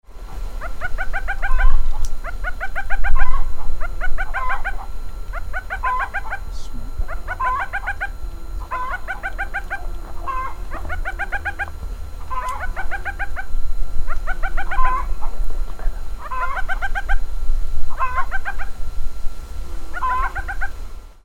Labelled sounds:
Utcubamba Tapaculo (Scytalopus intermedius)
- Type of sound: song?
- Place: Chido Valley, Amazonas, Peru
- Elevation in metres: 2700
- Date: 2010-11-24 10:20
- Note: After playback. Seen, but ID by voice. Domestic chickens!